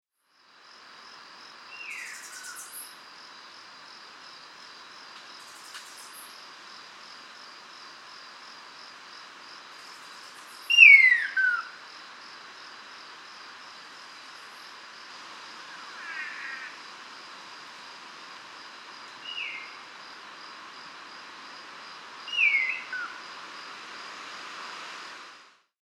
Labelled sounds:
Long-tailed Manakin (Chiroxiphia linearis)
- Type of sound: call
- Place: Las Heliconias Lodge, Alajuela, Costa Rica
- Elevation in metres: 800
- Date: 2010-03-25 14:40